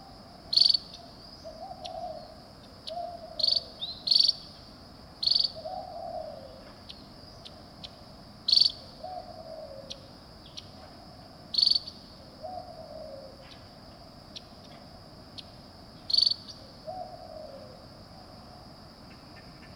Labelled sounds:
White-rumped Munia (Lonchura striata)